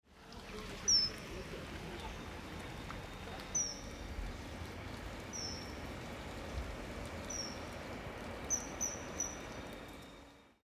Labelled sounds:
Common Kingfisher (Alcedo atthis)
- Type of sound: flight call
- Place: Jessore Sadar Upazila, Jessore, Khulna Division, Bangladesh
- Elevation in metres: 10
- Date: 2015-08-01 07:00